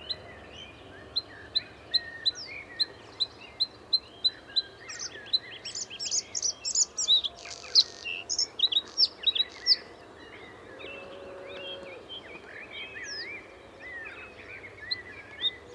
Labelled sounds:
Bluethroat (Luscinia svecica)
- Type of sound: song